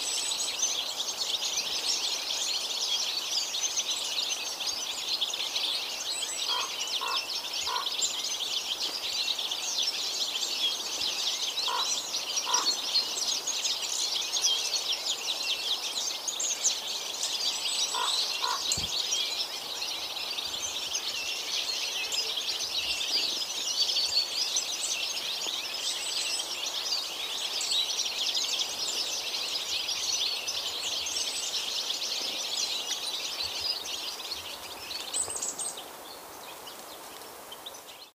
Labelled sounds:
European Goldfinch (Carduelis carduelis)
- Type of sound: call